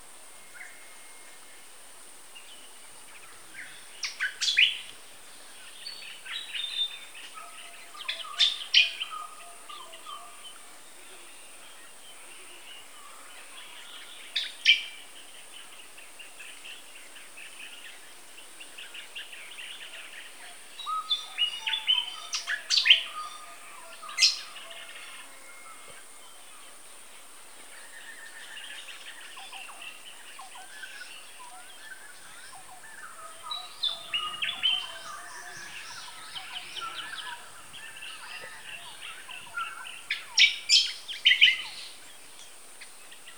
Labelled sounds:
Brown Honeyeater (Lichmera indistincta)
- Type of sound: call